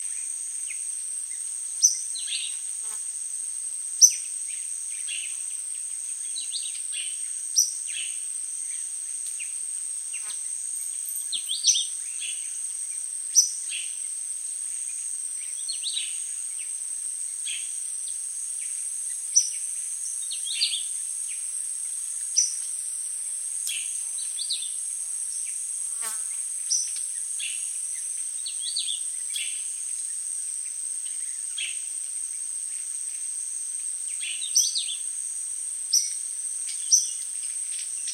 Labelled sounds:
Whiskered Myiobius (Myiobius barbatus)
- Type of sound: call, song
- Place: Roura, Montagne des Chevaux, French Guiana
- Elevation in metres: 110
- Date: 2018-08-28 17:00
- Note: In a flock, bird not seen. Not 100% sure but XC257108, XC437377 as well as the recording on the INPA (Luciano Nicolas Naka, Philip C. Stouffer, Mario Cohn-Haft, Curtis A. Marantz, Andrew Whittaker and Richard O. Bierregaard, jr) CD all seem to be very good matches